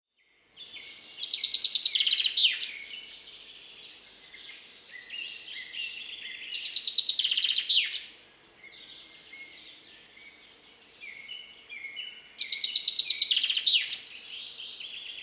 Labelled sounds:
Common Chaffinch (Fringilla coelebs)
- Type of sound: song
- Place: Velyki Berehy, Berehivs'kyi district, Zakarpattia Oblast, Ukraine
- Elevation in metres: 130
- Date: 2023-04-28 12:45